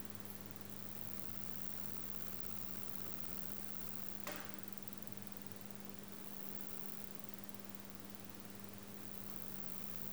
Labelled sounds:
Eurasian meadow katydid (Conocephalus dorsalis)
- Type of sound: calling song
- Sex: male
- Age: adult
- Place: Rheinland-Pfalz, Rodenbacher Bruch, Germany
- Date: 1980-08-18
- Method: studio recording
- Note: Filename: codo8012_250.wav; light: position-detection lamp; tape no.: R80-5; oder CH0952